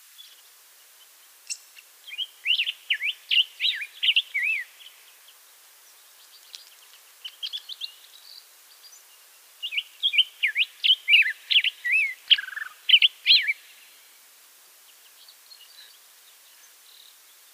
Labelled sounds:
Black-headed Grosbeak (Pheucticus melanocephalus)
- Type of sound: song